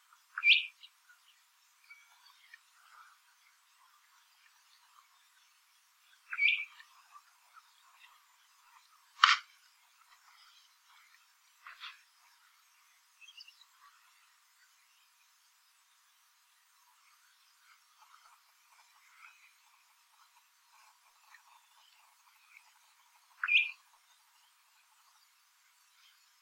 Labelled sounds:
Somali Starling (Onychognathus blythii)
- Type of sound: call